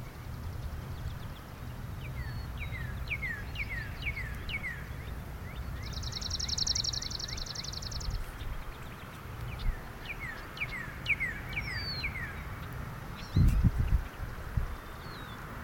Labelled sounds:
Swamp Sparrow (Melospiza georgiana)
- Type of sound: song